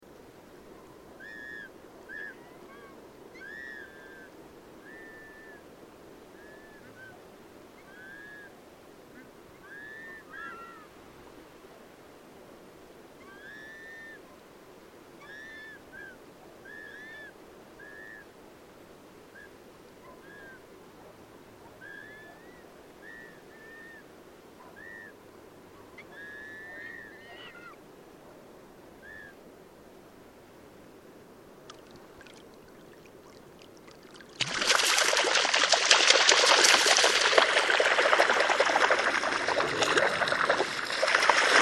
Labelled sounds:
Red-throated Loon (Gavia stellata)
- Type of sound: call
- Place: Knuthöjdmossen, Hällefors Närke, Sweden
- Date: 2010-07-18 21:15